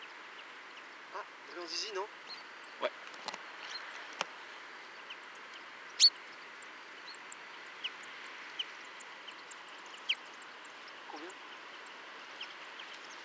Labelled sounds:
Cirl Bunting (Emberiza cirlus)
- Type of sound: flight call
- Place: Lège-Cap-Ferret, Gironde, Nouvelle-Aquitaine, France
- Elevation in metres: 10
- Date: 2018-10-17 08:30